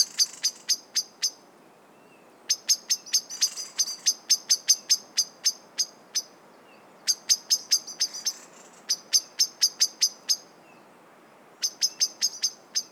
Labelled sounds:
Common Blackbird (Turdus merula)